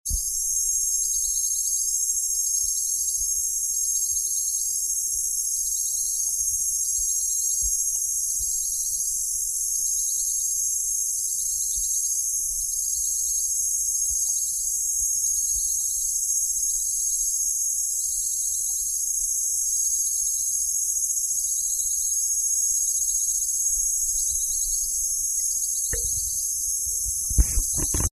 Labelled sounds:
Blue-headed Sunbird (Cyanomitra alinae)
- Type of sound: call
- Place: Bwindi Impenetrable National Park, Kabale, Western Region, Uganda
- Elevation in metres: 2300
- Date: 2014-11-17 15:30